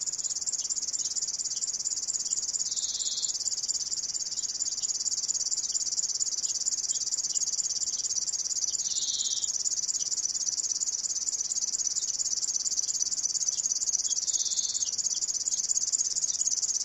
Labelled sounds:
River Warbler (Locustella fluviatilis)
- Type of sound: song